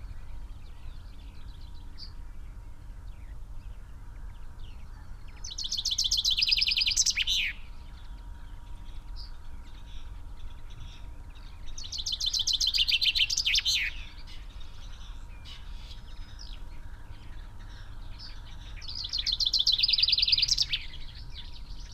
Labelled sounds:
Common Chaffinch (Fringilla coelebs)
- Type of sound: song